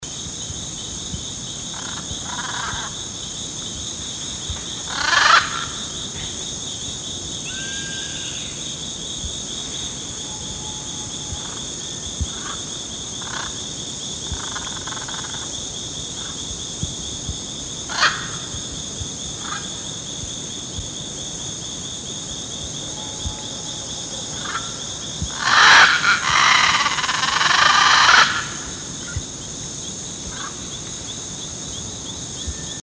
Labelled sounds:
Blue-and-yellow Macaw (Ara ararauna)
- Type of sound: call
- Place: Orellana: 'Maxus' road km 37 (27 km SSE Pompeya), Ecuador
- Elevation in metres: 250
- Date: 1994-11-06 16:35